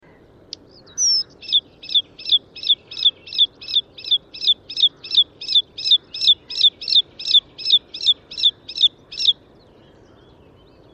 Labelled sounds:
Bluethroat (Luscinia svecica)
- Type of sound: song
- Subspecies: cyanecula
- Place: Kirschgartshausen, Mannheim, Germany
- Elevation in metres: 97
- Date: 2011-04-17 6:30
- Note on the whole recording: same bird as XC76063